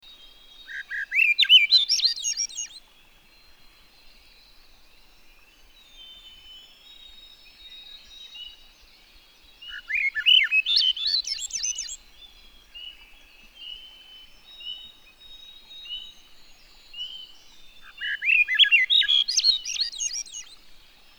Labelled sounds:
Swainson's Thrush (Catharus ustulatus)
- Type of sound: song
- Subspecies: swainsoni
- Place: Moose Brook, Coos Co., New Hampshire, United States
- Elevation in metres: 640
- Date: 2011-05-26 05:30